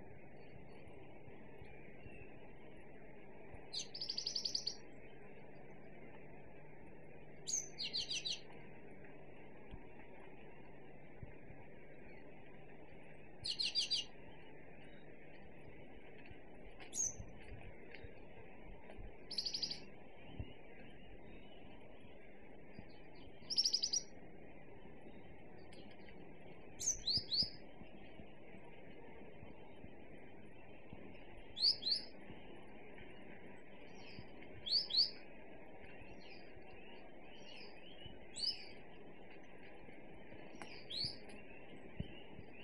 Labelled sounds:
Tawny-capped Euphonia (Euphonia anneae)